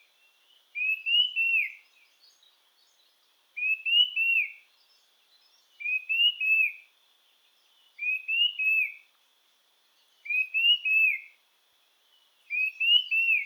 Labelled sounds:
Puff-throated Babbler (Pellorneum ruficeps)
- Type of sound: song